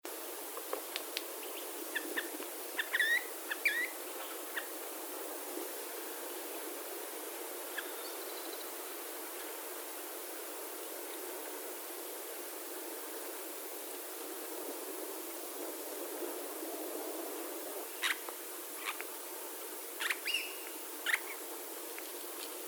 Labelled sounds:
Nutting's Flycatcher (Myiarchus nuttingi)
- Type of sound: call
- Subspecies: inquietus
- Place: Mexico Oaxaca, Teotitlan de Valle, Mexico
- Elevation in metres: 1750
- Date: 2000-03-16 09:15